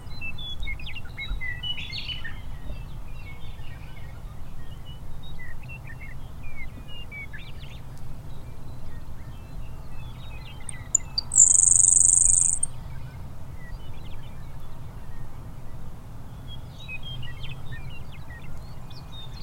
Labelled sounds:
Grasshopper Sparrow (Ammodramus savannarum)
- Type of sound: song